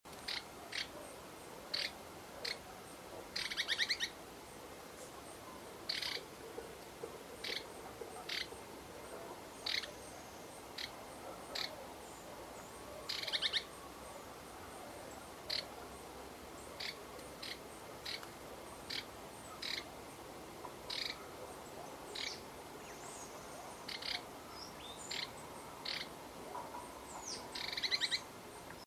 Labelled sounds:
Azara's Spinetail (Synallaxis azarae)
- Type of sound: trill
- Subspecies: media
- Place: Parque Universitario (PUEAR), Universidad Nacional de Loja, Loja, Ecuador
- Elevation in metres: 2350
- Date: 2012-04-28 09:00